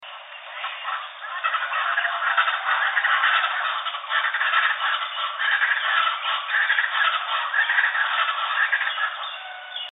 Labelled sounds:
Speckled Chachalaca (Ortalis guttata)
- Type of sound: song
- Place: Finca San Jorge, Morelia/Caquetá, Colombia
- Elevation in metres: 240
- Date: 2020-05-07 06:00